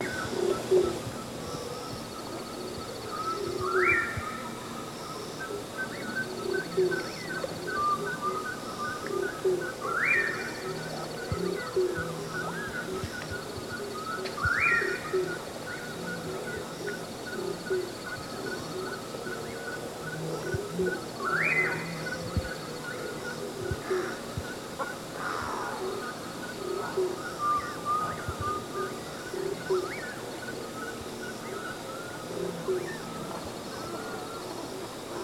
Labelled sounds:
Nacunda Nighthawk (Chordeiles nacunda)
- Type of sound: song
- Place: Pantanal, Pixaim area, Mato Grosso, Brazil
- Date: 2005-07-30 05:45
- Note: ID certainty 100%. (Archiv. tape 377 side B track 37 seq. B)